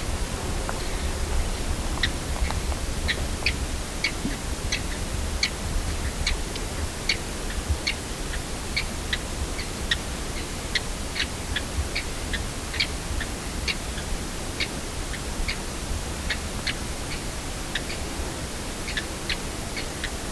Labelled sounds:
Monte Yellow Finch (Sicalis mendozae)
- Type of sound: contact call at dusk